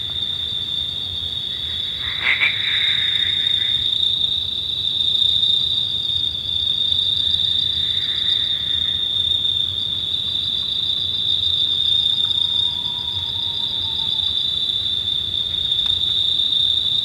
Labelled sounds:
'Santa Marta' Screech-Owl (Megascops sp)
- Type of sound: song